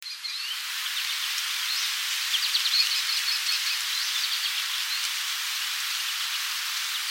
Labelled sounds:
American Goldfinch (Spinus tristis)
- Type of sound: call, flight call
- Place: 2310 North Wygant Street, North Portland, Multnomah County, Oregon, United States
- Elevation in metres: 60
- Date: 2019-07-19 14:22